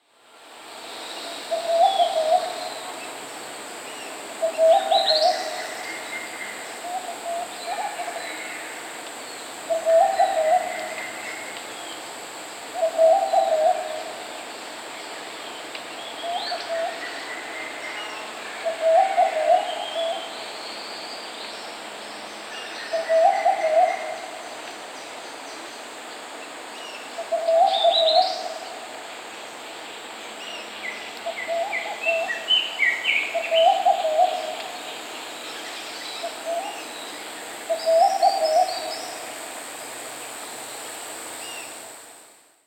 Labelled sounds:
Bar-shouldered Dove (Geopelia humeralis)
- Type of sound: song
- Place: Julatten, Mareeba Shire, Queensland, Australia
- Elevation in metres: 440
- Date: 2017-01-19 17:00